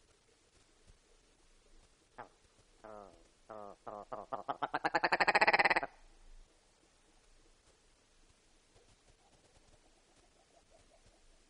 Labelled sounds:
Willow Ptarmigan (Lagopus lagopus)
- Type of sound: call